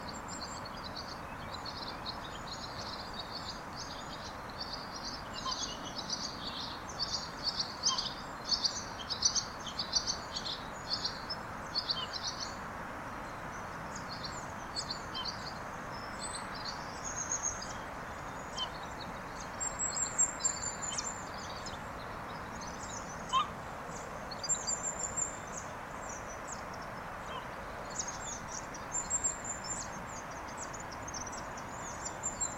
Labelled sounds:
Barn Swallow (Hirundo rustica)
- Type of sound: flight call
- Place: Estuário do Âncora, Caminha, Viana do Castelo, Portugal
- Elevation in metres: 0
- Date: 2024-03-30 10:35